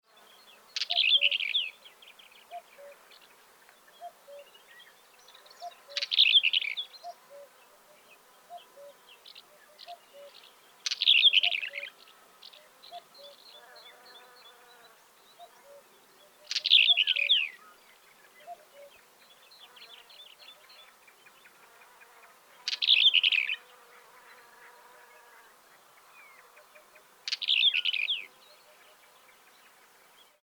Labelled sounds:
Western Black-eared Wheatear (Oenanthe hispanica)
- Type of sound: song
- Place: Monfragüe (near Serradilla), Cáceres, Extremadura, Spain
- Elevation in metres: 240
- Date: 2017-05-02 09:00